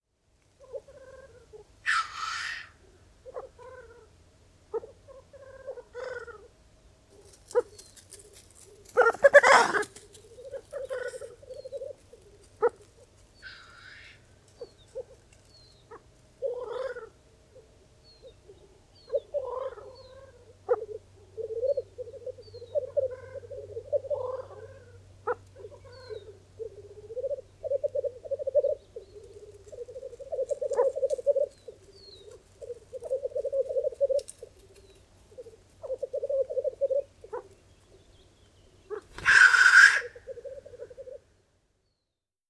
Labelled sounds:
Black Grouse (Lyrurus tetrix)
- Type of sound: song
- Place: Kåddis, Umeå, Västerbottens län, Sweden
- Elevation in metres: 60
- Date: 2022-08-14 04:00